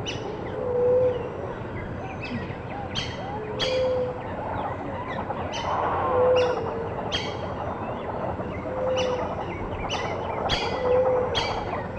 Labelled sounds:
Grey-fronted Dove (Leptotila rufaxilla)
- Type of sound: song